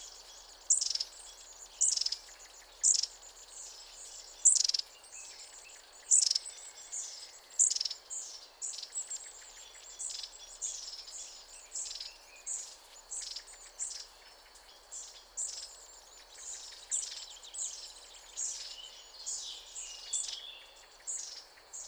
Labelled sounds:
Long-tailed Tit (Aegithalos caudatus)
- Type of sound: call